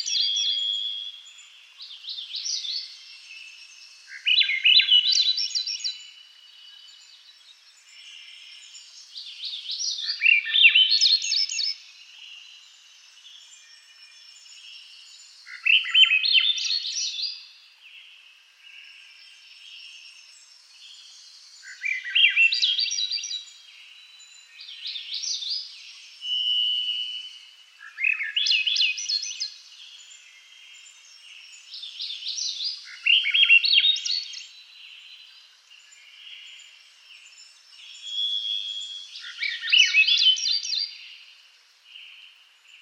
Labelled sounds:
Swainson's Thrush (Catharus ustulatus)
- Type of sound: song